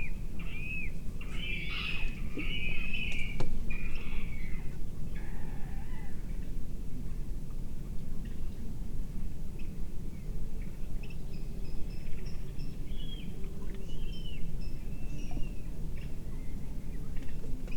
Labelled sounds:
Water Rail (Rallus aquaticus)
- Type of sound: song